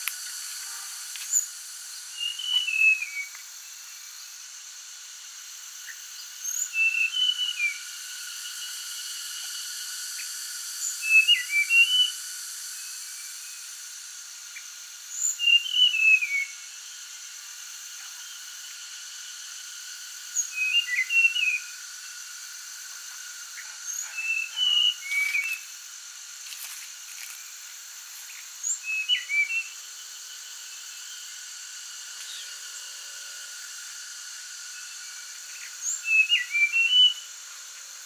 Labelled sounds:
Sulawesi Blue Flycatcher (Cyornis omissus)
- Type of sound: call
- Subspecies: omissus
- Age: adult
- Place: Lore Lindu National Park, Poso Regency, Sulawesi Tengah, Indonesia
- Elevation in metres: 1500
- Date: 2022-09-10 10:30
- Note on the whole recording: Natural vocalizations from single individual in forest at 1275 meters elevation